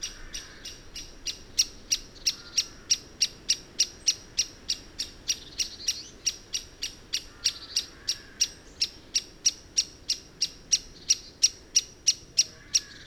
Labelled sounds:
Great Spotted Woodpecker (Dendrocopos major)
- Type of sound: alarm call
- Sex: male
- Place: Ryedale District (near West Heslerton), North Yorkshire, England, United Kingdom
- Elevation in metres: 170
- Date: 2014-06-11 07:10
- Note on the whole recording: Great spotted woodpecker call ... not filtered ... parabolic ... recorded near to nest